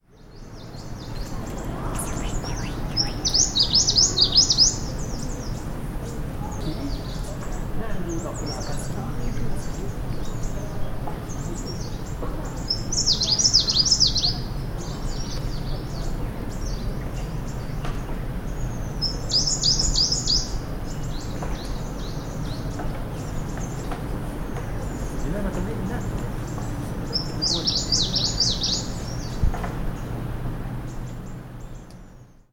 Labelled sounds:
Blyth's Leaf Warbler (Phylloscopus reguloides)
- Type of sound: song
- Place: Doi Inthanon National Park, Summit, Thailand
- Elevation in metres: 2555
- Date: 2015-01-07 07:30